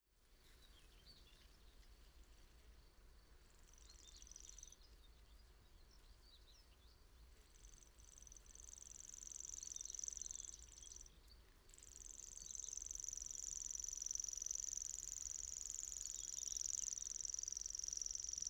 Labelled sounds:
Common Grasshopper Warbler (Locustella naevia)
- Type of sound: song
- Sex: male
- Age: adult
- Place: Unterwassermatten, Ortenaukreis, Baden-Württemberg, Germany
- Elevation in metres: 150
- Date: 2023-05-08 13:08